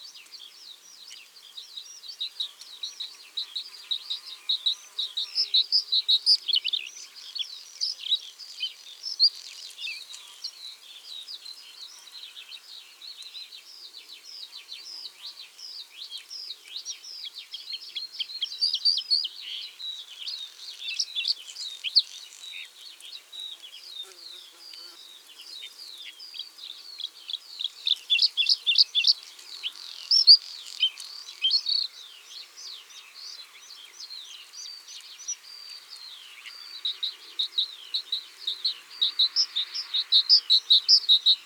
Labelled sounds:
Bluethroat (Luscinia svecica)